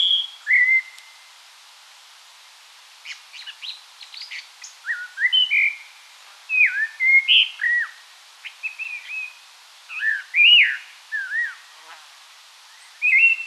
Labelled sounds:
Chinese Thrush (Turdus mupinensis)
- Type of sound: song